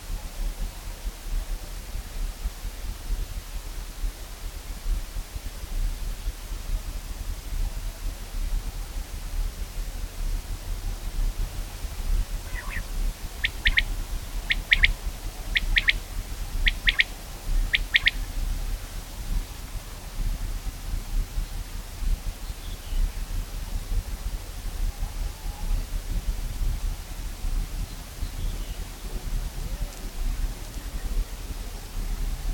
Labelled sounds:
Common Quail (Coturnix coturnix)